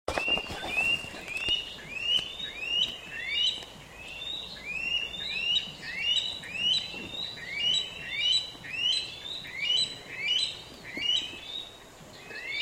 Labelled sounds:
White-throated Rail (Dryolimnas cuvieri)
- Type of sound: call
- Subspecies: cuvieri
- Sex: female, male
- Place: Jardin du Roy, Ranohira, Ihosy, Fianarantsoa, Madagascar
- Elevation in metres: 800
- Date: 2013-11-16 06:30
- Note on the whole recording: A pair duetting early morning at Jardin du Roy, reported to have young